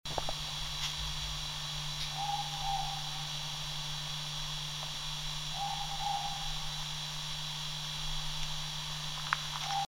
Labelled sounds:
Morepork (Ninox novaeseelandiae)
- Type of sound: song
- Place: Paparoa National Park, New Zealand
- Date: 2000-12-13 23:00